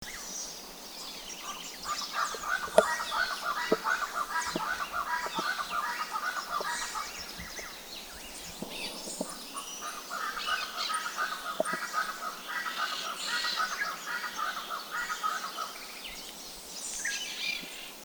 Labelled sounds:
East Brazilian Chachalaca (Ortalis araucuan)
- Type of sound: alarm call
- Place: Sucupira - Santa Cruz Cabrália, Bahia, Brazil
- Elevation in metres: 80
- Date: 2013-10-17 07:00
- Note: FCF01070 - Fonoteca Casa da Floresta